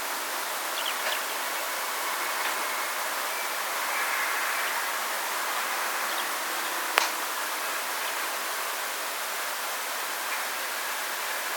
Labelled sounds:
Eurasian Skylark (Alauda arvensis)
- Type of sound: nocturnal flight call